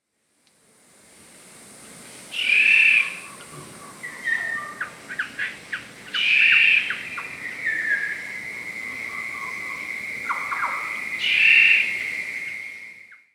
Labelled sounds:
Varied Triller (Lalage leucomela)
- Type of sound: call
- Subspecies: leucomela
- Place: Cow Bay, Douglas Shire, Queensland, Australia
- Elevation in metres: 50
- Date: 2017-01-17 09:00